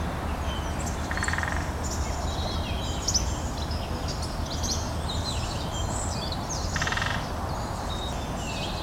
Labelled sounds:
Great Spotted Woodpecker (Dendrocopos major)
- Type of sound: drumming
- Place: Vila Real, Vila Real, Portugal
- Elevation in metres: 500
- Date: 2017-02-23 09:00